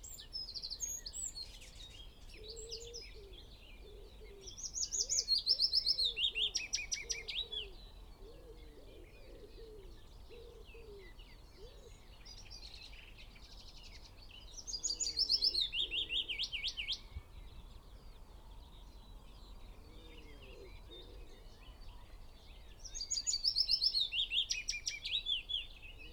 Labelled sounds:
Willow Warbler (Phylloscopus trochilus)
- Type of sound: song